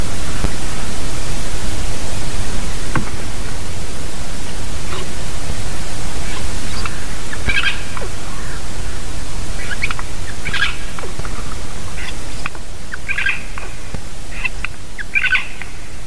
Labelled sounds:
Eurasian Jay (Garrulus glandarius)
- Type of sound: song
- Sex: male, uncertain
- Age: adult
- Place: Vecpils pagasts, Durbe Municipality, Latvia
- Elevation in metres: 70
- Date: 2022-03-13 11:36
- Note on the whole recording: Recording is made with a video camera placed at the nest of a white-tailed sea eagle at the altitude of about 25 m above ground. Recording is not modified in any way. The microphone is placed under the nest. The jay landed on a branch over the nest and then jumped to a higher branch (the clanging sounds). Then he went further to the top (invisible). The bird was probably a male who sang his territorial song. Habitat is a mixed forest with broadleaved and coniferous trees with some wetland. The forest is densely populated by jays who call a lot all year round in the forest surrounding the eagles' nest